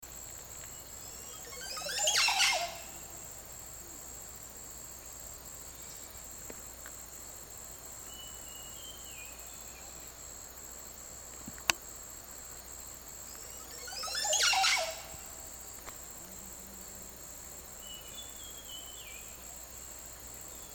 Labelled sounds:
Montezuma Oropendola (Psarocolius montezuma)
- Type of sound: song
- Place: Lancetilla Botanical Gardens (Tela), Honduras
- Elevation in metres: 30
- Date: 2016-02-04 14:30